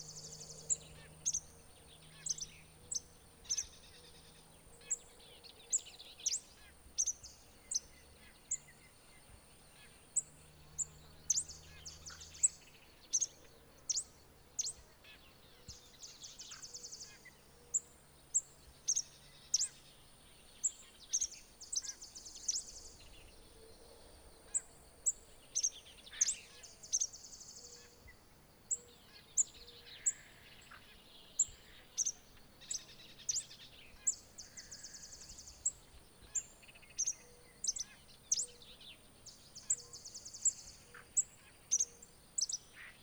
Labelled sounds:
Botteri's Sparrow (Peucaea botterii)
- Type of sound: song